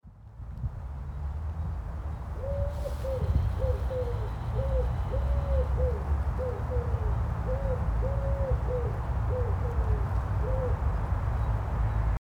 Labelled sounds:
Common Wood Pigeon (Columba palumbus)
- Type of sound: song
- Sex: male
- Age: adult
- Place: Dnipropetrovs'ka city council (near Dnipropetrovs'k), Dnipropetrovs'ka oblast, Ukraine
- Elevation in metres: 70
- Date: 2021-03-30 12:00